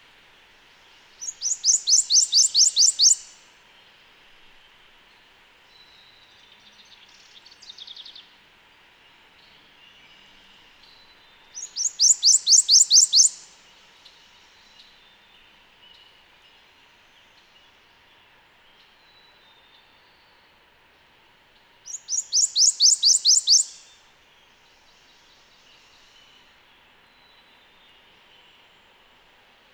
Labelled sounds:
Prothonotary Warbler (Protonotaria citrea)